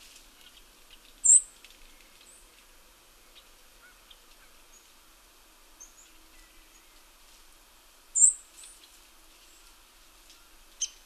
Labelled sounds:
Red Fox Sparrow (Passerella iliaca)
- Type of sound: flight call